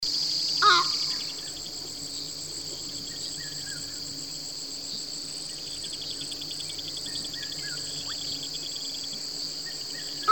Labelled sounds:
Eurasian Bittern (Botaurus stellaris)
- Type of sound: flight call
- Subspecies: capensis
- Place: Kalwelwa (delta), Northwestern Province, Zambia
- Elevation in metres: 1400
- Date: 2021-12-11
- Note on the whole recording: 2 birds flying around at dusk